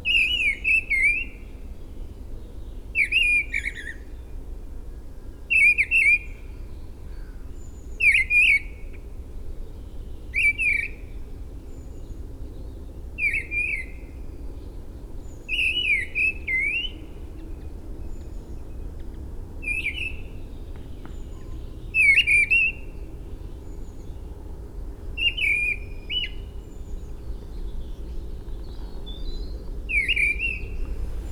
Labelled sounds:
Mistle Thrush (Turdus viscivorus)
- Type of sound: song